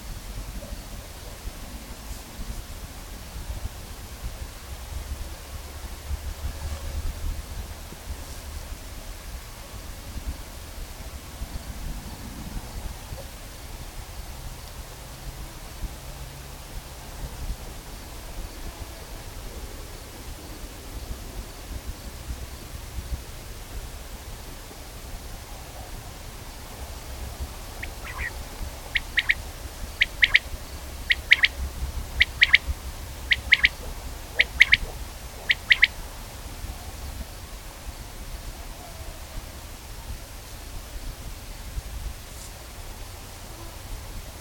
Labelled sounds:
Common Quail (Coturnix coturnix)